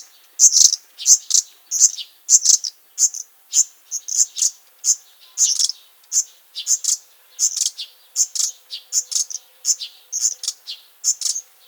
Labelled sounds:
Black Redstart (Phoenicurus ochruros)